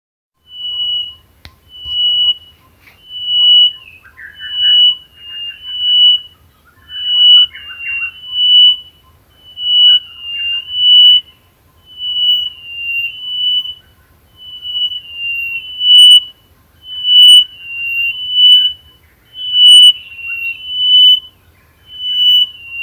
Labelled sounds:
Black-faced Rufous Warbler (Bathmocercus rufus)
- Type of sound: duet
- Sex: female, male
- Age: adult
- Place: Minziro, Missenyi, Kagera Region, Tanzania
- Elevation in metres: 1200
- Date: 2021-07-30 09:30
- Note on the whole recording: Was sitting inside the dence of the bush at the bottom